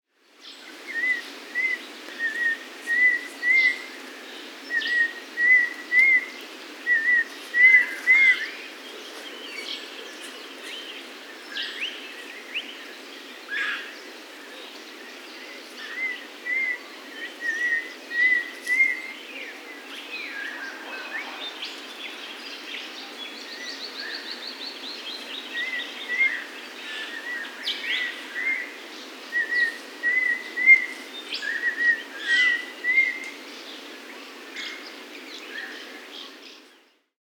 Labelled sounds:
Crested Shriketit (Falcunculus frontatus)
- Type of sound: song
- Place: Duck Creek, Bogan Shire Council, New South Wales, Australia
- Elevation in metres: 160
- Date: 2020-08-31 08:00